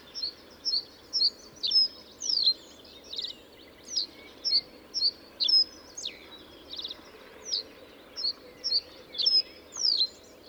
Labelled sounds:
Common Reed Bunting (Emberiza schoeniclus)
- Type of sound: song